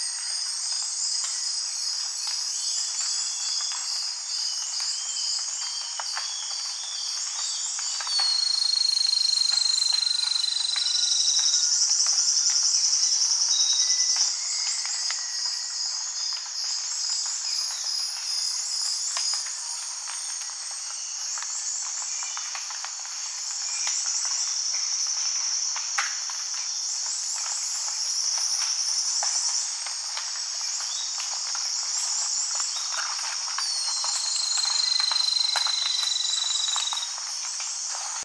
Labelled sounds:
White-chested Puffbird (Malacoptila fusca)
- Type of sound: song